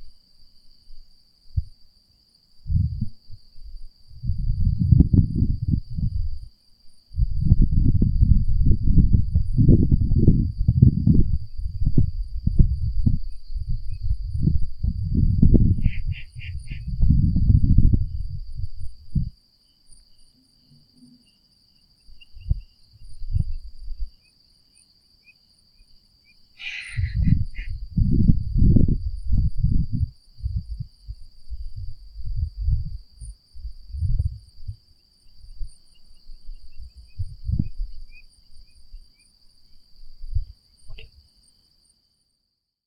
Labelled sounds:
Indian Eagle-Owl (Bubo bengalensis)
- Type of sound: call